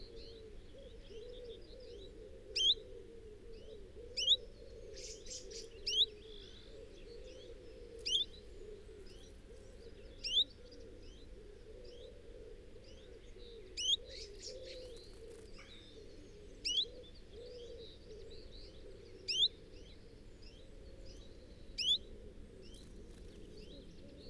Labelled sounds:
Common Chiffchaff (Phylloscopus collybita)
- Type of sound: call
- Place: Ryedale District (near Helperthorpe), North Yorkshire, England, United Kingdom
- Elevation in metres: 80
- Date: 2016-07-17 05:31